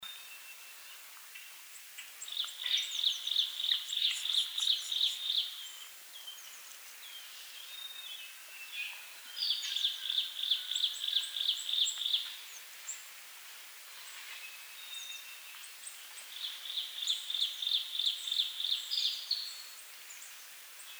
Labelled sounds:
Buff-throated Apalis (Apalis rufogularis)
- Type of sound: song
- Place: Budongo Forest, Uganda
- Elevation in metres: 1100
- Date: 2015-03-13 09:02